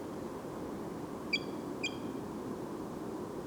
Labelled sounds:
Little Grebe (Tachybaptus ruficollis)
- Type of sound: nocturnal flight call
- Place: Savigny-sur-Orge, Essonne, Île-de-France, France
- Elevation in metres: 50
- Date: 2018-06-06 01:35